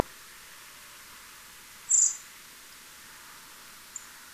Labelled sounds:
Common Blackbird (Turdus merula)
- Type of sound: nocturnal flight call
- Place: Saint-Vincent-sur-Jard, Vendée, Pays de la Loire, France
- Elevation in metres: 10
- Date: 2020-10-15 06:23
- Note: Editing : Noise reduction SM4 ; Gain: 16 dB ; Pre-amp: 26 dB ; High pass filter 1 kHz